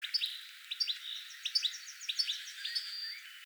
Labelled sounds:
European Goldfinch (Carduelis carduelis)
- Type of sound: flight call
- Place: Gmina Opinogóra Górna, Ciechanów County, Masovian Voivodeship, Poland
- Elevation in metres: 120
- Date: 2013-07-26 08:00
- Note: At the edge of the deciduous forest